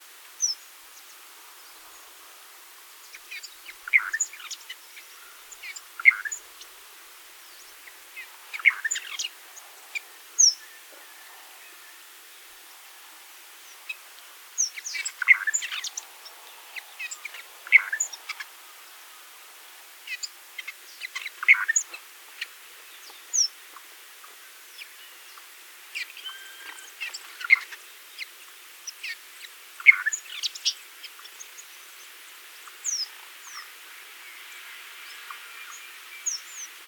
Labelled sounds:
Inland Thornbill (Acanthiza apicalis)
- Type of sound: call, song
- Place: Euabalong, Cobar Shire Council, New South Wales, Australia
- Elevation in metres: 180
- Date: 2016-09-15 17:00
- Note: Mulga woodland